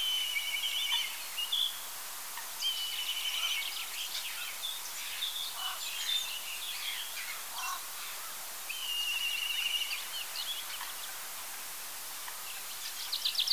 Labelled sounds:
Black Kite (Milvus migrans)
- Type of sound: call